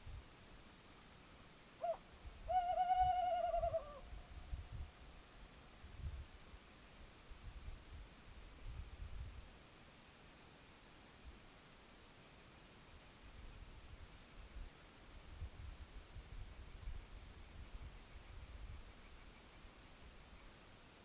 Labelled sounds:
Tawny Owl (Strix aluco)
- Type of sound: song